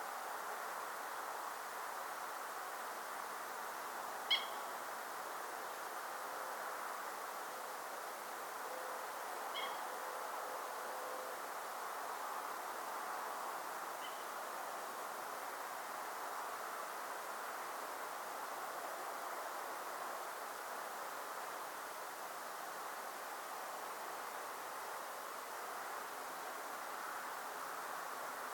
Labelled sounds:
Eurasian Coot (Fulica atra)
- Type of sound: nocturnal flight call